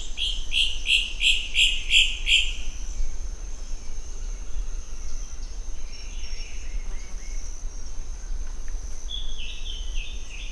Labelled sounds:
Black-billed Scythebill (Campylorhamphus falcularius)
- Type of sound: song